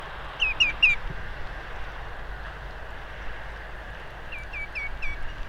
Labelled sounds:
Common Greenshank (Tringa nebularia)
- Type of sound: alarm call
- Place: Hof HaCarmel (near Atlit), Hadera, Haifa District, Israel
- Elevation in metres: 0
- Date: 2019-03-24 18:00